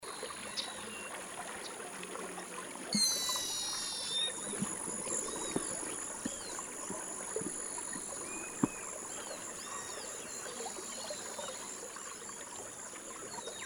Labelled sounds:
Yellow-hooded Blackbird (Chrysomus icterocephalus)
- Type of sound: song
- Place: Rio Javarí, AM. Reserva Natural Palmarí, Brazil
- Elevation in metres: 80
- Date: 2003-09-18 16:03
- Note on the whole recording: Open area on right bank of Rio Javarí, in front of lodge - natural vocs. by a different male from the one recorded in XC213062